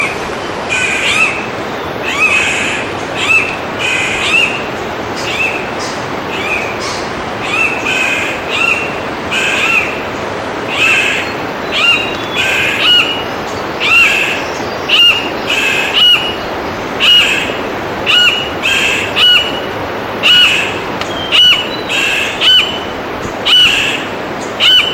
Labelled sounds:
Greater Lophorina (Lophorina superba)
- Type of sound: song
- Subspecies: superba
- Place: Tembagapura, Freeport, Papua, Indonesia
- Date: 2002-04-16 08:30